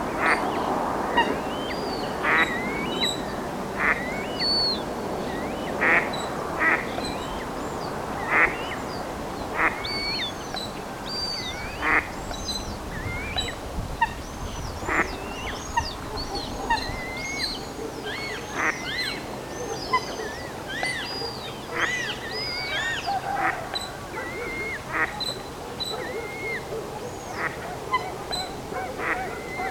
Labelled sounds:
Mallard (Anas platyrhynchos)
- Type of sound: alarm call